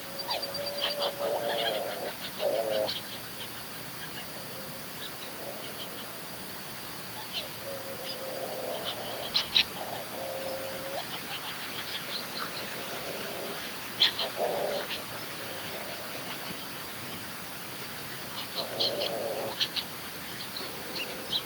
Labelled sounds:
Galapagos Petrel (Pterodroma phaeopygia)